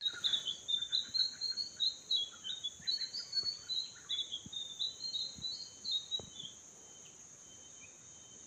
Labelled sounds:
Forest Robin (Stiphrornis erythrothorax)
- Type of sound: song
- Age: adult
- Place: Forest Robin Bridge, Minziro Forest Reserve, Tanzania
- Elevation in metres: 1200
- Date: 2023-05-25 11:31